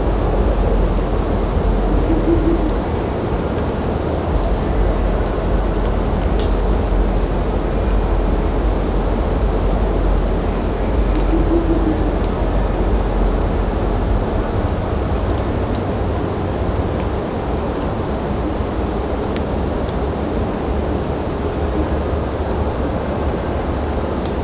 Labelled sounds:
Ural Owl (Strix uralensis)
- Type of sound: song